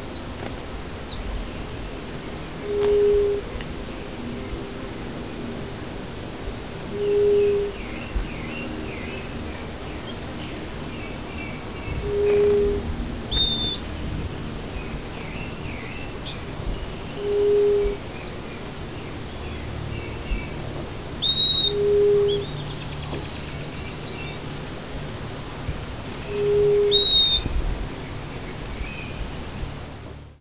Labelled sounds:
Southern Beardless Tyrannulet (Camptostoma obsoletum)
- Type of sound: song